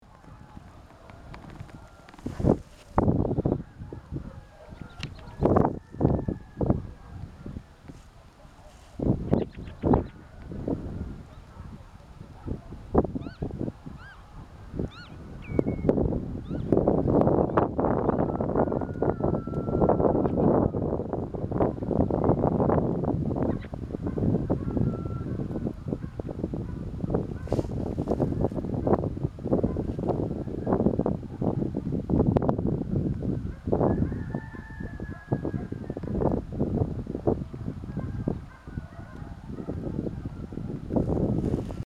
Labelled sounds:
Northern Lapwing (Vanellus vanellus)
- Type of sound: flight call
- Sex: female, male
- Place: Toky, Pidvolochys'kyi district, Ternopil's'ka oblast, Ukraine
- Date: 2018-03-17 14:36